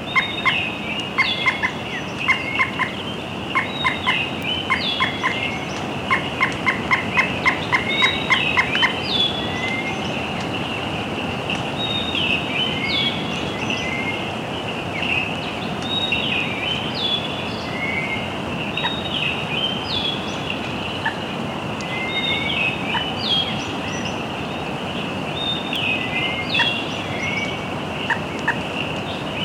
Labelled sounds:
Blackish Tapaculo (Scytalopus latrans)
- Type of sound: song